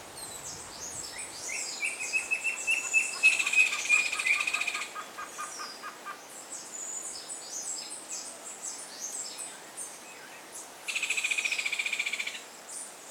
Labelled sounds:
Red-crowned Woodpecker (Melanerpes rubricapillus)
- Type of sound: call